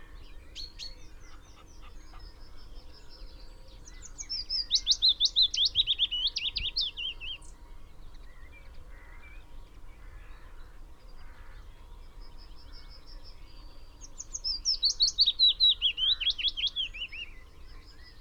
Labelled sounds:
Willow Warbler (Phylloscopus trochilus)
- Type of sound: song